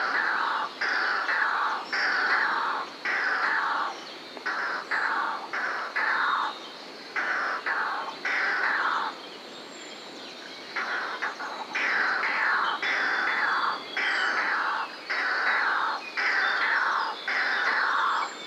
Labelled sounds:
Plain Bush-hen (Amaurornis olivacea)
- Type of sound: song